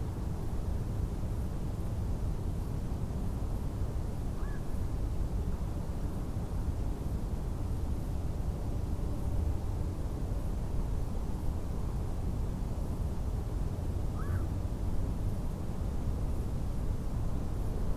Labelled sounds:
Black-crowned Night Heron (Nycticorax nycticorax)
- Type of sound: nocturnal flight call